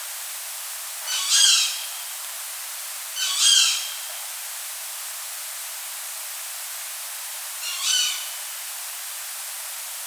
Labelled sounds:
Tawny Owl (Strix aluco)
- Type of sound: call
- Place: Frohnau, Berlin, north-eastern part, Germany
- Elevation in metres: 50
- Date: 2023-08-25 23:30
- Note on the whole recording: 9 typical kiuwitt-calls with decreasing intensity